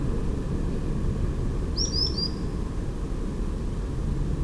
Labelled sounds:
Common Sandpiper (Actitis hypoleucos)
- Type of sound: call, nocturnal flight call
- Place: Leno, Provincia di Brescia, Lombardia, Italy
- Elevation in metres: 70
- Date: 2022-09-02 05:30